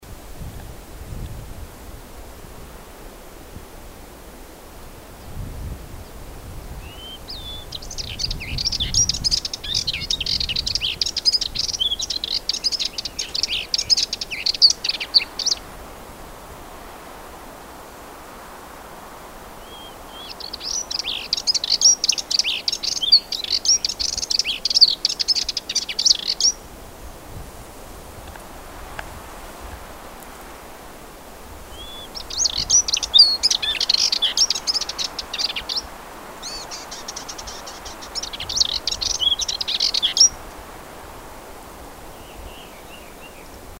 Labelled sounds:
Western Subalpine Warbler (Curruca iberiae)
- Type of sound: song
- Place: La Montagne Noir, La Liviniere, France
- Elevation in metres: 200
- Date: 2011-05-11
- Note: Singing from a copse of trees amongst arid scrub and vineyards